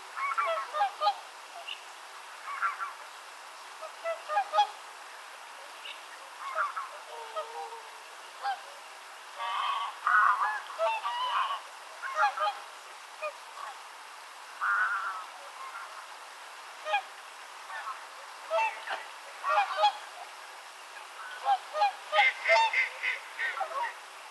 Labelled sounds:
Whooper Swan (Cygnus cygnus)